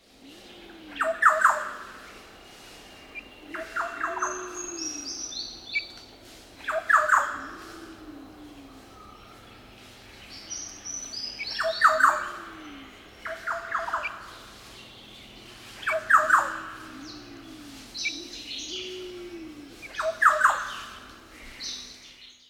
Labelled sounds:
Green Oriole (Oriolus flavocinctus)
- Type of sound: song
- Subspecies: flavocinctus
- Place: Middle Point, Northern Territory, Australia
- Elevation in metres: 0
- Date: 2012-10-25 08:30